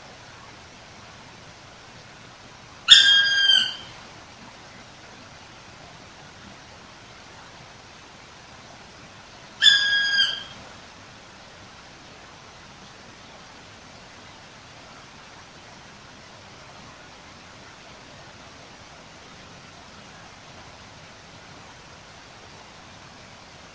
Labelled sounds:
Black Woodpecker (Dryocopus martius)
- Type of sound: call